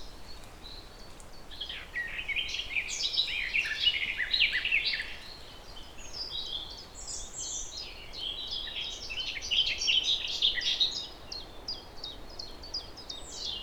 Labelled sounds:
Garden Warbler (Sylvia borin)
- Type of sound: song